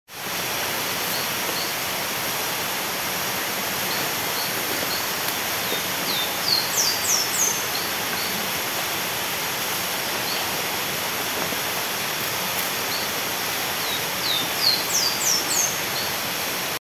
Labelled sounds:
Golden-crowned Warbler (Basileuterus culicivorus)
- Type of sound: song
- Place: Vereda Agualinda, Mesetas, Meta, Colombia
- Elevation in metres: 950
- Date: 2023-05-13 05:30
- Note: Grabado con tascam, pulido de ruido en audition